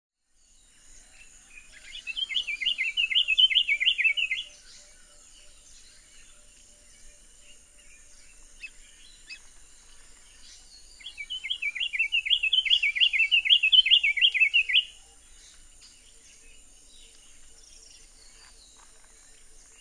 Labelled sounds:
Grey Longbill (Macrosphenus concolor)
- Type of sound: song
- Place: Ebekawopa (Abrafo)--"stingless bee center" forest patch, Ghana
- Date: 2022-03-28 07:00